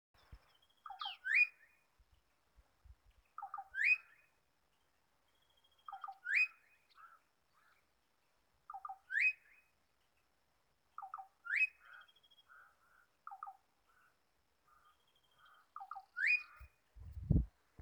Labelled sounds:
Slate-colored Boubou (Laniarius funebris)
- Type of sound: duet
- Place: tawi conservancy, amboseli, Kenya
- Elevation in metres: 1200
- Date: 2017-06-04 09:32
- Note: two birds seen moving under bushes